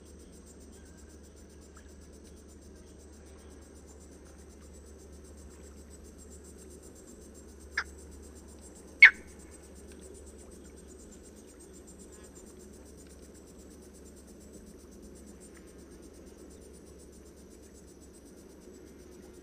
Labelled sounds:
Green Heron (Butorides virescens)
- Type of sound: call